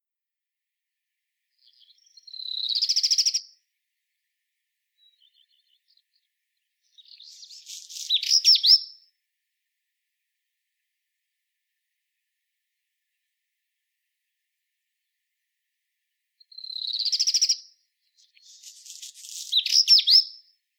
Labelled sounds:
Black Redstart (Phoenicurus ochruros)
- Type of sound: song
- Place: Albé, Bas-Rhin, Alsace, France
- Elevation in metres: 300
- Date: 2016-05-07 04:30